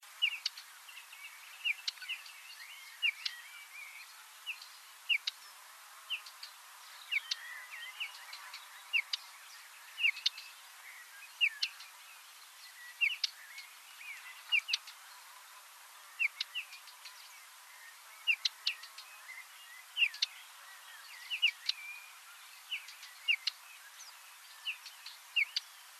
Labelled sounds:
Whinchat (Saxicola rubetra)
- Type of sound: alarm call
- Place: Auvers, Manche, Normandie, France
- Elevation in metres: 0
- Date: 2019-06-11 14:00